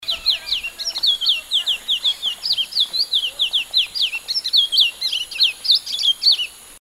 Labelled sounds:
Thick-billed Seed Finch (Sporophila funerea)
- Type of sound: song
- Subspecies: ochrogyne
- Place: Pan American Highway near Palmar Sur, Costa Rica
- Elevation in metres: 200
- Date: 2012-07-01